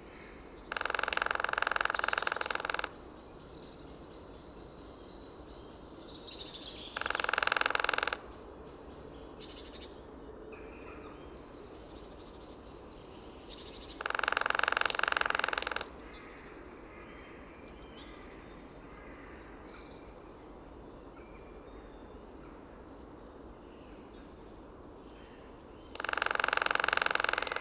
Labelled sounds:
Lesser Spotted Woodpecker (Dryobates minor)